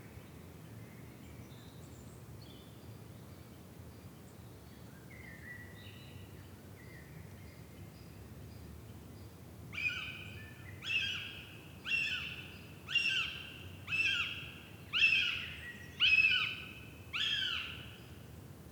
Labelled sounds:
Northern Goshawk (Accipiter gentilis)